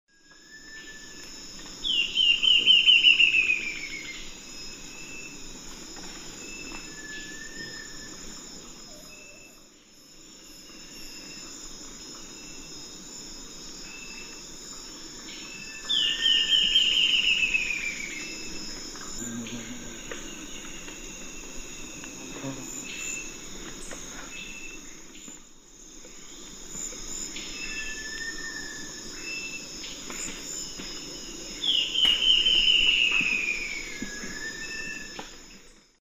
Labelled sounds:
Duida Woodcreeper (Lepidocolaptes duidae)
- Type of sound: song
- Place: Napo: Río Hollín 17 road km NE Archidona, Ecuador
- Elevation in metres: 750